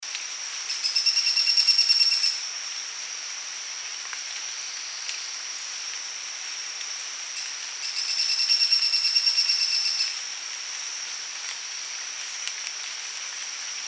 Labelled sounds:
Philippine Pygmy Woodpecker (Yungipicus maculatus)
- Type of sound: song
- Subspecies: fulvifasciatus
- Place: nr Milan waterfall, Taft, Samar NP, Eastern Visayas, Philippines
- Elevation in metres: 130
- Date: 2020-02-19 09:04